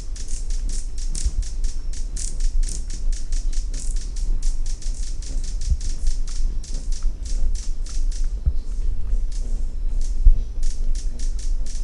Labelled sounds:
Sapphire-spangled Emerald (Chionomesa lactea)
- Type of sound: song